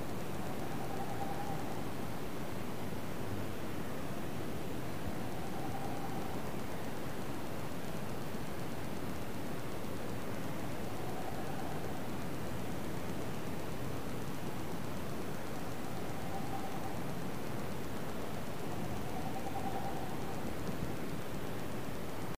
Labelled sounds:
Boreal Owl (Aegolius funereus)
- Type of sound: song